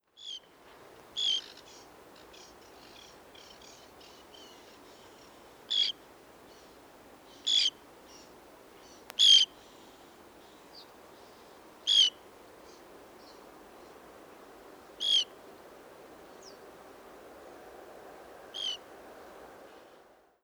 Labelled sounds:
Common Tern (Sterna hirundo)
- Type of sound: flight call
- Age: juvenile
- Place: Aardlapalu, Kastre Rural Municipality, Tartu maakond, Estonia
- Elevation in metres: 30
- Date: 2022-08-08 07:00